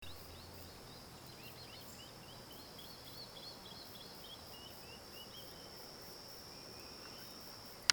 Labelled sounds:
Swallow-tailed Kite (Elanoides forficatus)
- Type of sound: flight call
- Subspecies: yetapa
- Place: Parque Nacional La Muralla, Olancho, Honduras
- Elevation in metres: 900
- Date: 2016-07-27 14:00